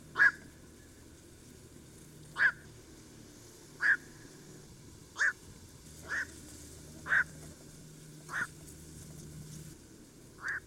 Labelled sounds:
Black-crowned Night Heron (Nycticorax nycticorax)
- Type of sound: call, flight call
- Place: Réserve naturelle des Marais du Vigueiras, Camargue, France
- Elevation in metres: 0
- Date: 2020-09-02 16:00